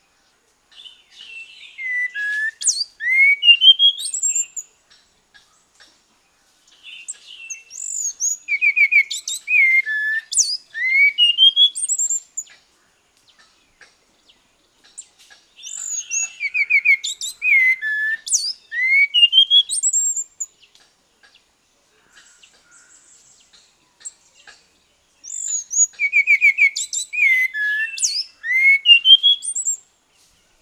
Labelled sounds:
Spot-winged Thrush (Geokichla spiloptera)
- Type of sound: song